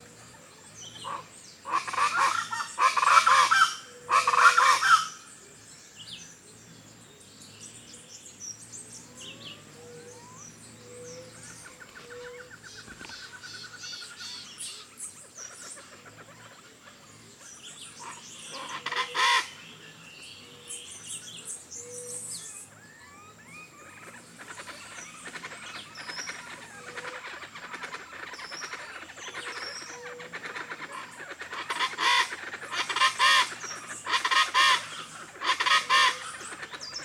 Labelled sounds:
Rufous-vented Chachalaca (Ortalis ruficauda)
- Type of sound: call
- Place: near Arnos Vale, Tobago, Trinidad & Tobago
- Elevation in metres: 30
- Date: 2013-05-05 06:00
- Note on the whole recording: chorus at dawn group of 6